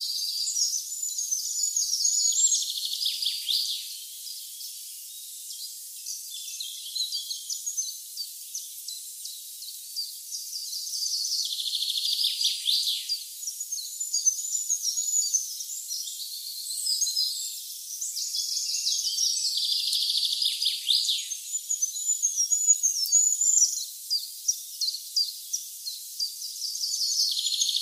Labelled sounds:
Goldcrest (Regulus regulus)
- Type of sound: song
- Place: Siebentischwald, Augsburg, Bavarian Swabia, Bavaria, Germany
- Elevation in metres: 500
- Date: 2014-05-21 09:00